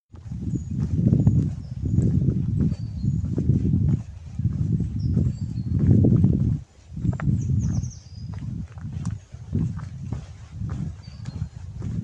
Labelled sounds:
Eurasian Treecreeper (Certhia familiaris)
- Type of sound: call, song
- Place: Darda, Općina Darda, Osijek-Baranja County, Croatia
- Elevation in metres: 80
- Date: 2022-02-18 09:00